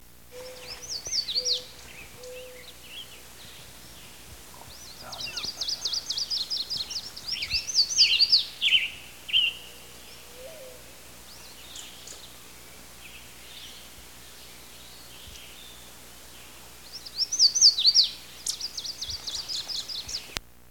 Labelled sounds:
Red-faced Warbler (Cardellina rubrifrons)
- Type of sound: song
- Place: Pinos Altos Mountains, New Mexico, United States
- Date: 1998-05-31 07:00
- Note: ID certainty 100%. (Archiv. tape 76 side A track 13 seq. C)